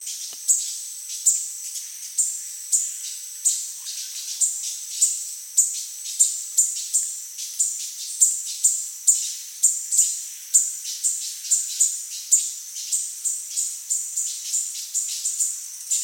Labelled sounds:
Purple Honeycreeper (Cyanerpes caeruleus)
- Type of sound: song
- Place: Roura, Crique Saint-Georges, French Guiana
- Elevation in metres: 10
- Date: 2018-10-28 10:30